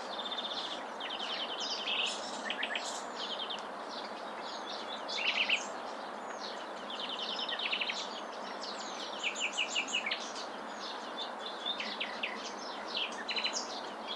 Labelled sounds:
Common Nightingale (Luscinia megarhynchos)